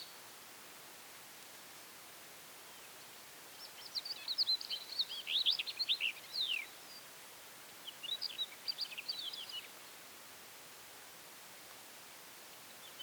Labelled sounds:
Thekla's Lark (Galerida theklae)